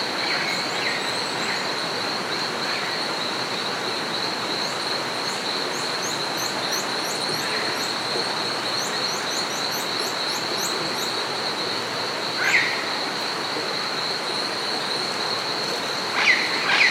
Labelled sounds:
Rufous-breasted Hermit (Glaucis hirsutus)